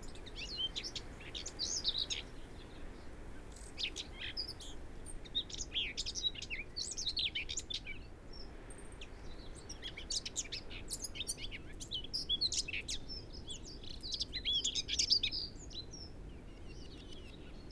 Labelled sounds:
Common Whitethroat (Curruca communis)